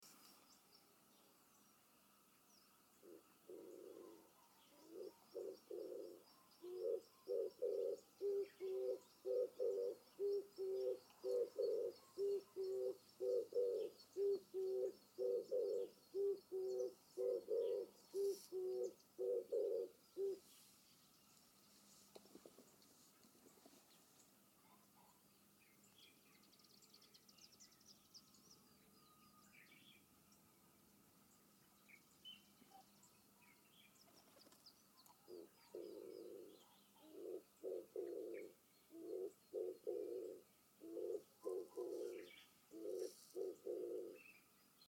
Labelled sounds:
Oriental Turtle Dove (Streptopelia orientalis)
- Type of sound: song
- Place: Shanghai, Cape Nanhui, China
- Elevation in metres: 0
- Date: 2021-05-05 08:30